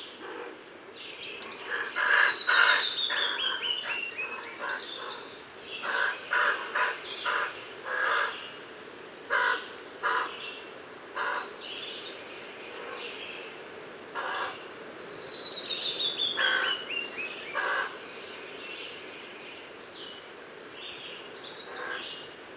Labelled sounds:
Northern Raven (Corvus corax)